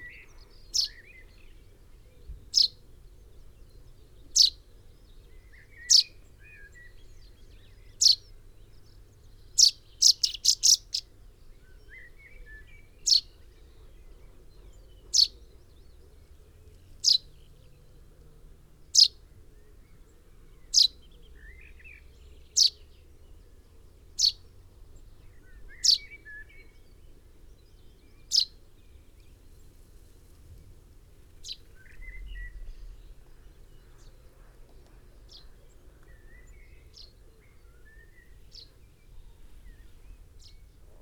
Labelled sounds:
Common Chaffinch (Fringilla coelebs)
- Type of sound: call